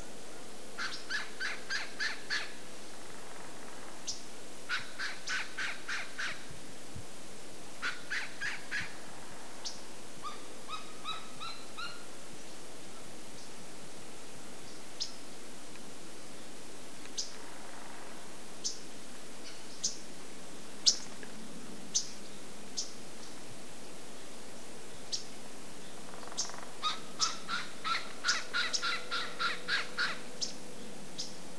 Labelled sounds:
Gila Woodpecker (Melanerpes uropygialis)
- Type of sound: call